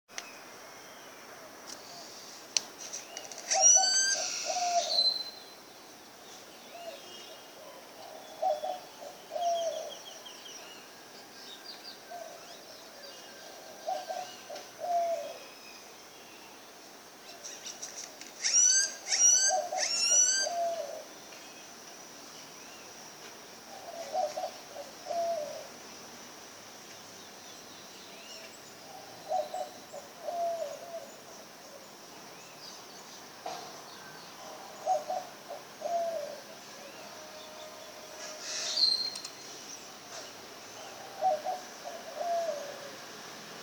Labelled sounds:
White-winged Dove (Zenaida asiatica)
- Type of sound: call
- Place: Santa Rita de Copán, Honduras
- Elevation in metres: 650
- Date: 2014-10-15 07:00